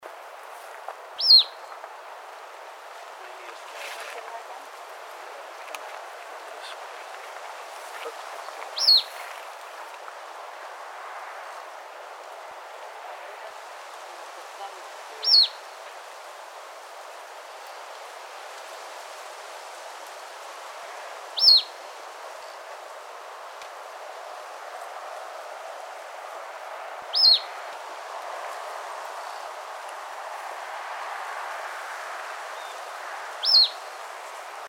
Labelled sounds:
Caribbean Elaenia (Elaenia martinica)
- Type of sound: call
- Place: Cabo Rojo, Puerto Rico
- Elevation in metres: 3
- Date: 2009-03-31 14:05
- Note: Response to playback from a single bird (same individual as last recording) in short-stature deciduous scrub between ocean and a saltpan lagoon. About 1-3 m up in shrubs mixed with columnar cactus